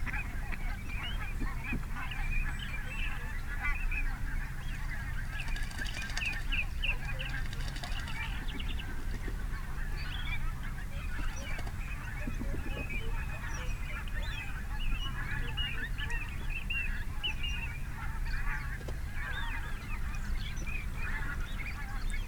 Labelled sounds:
Song Thrush (Turdus philomelos)
- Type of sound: song